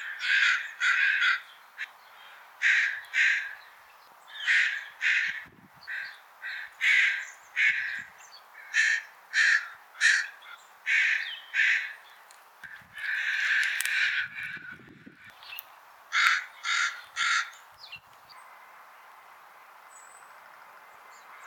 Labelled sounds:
American Crow (Corvus brachyrhynchos)
- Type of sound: call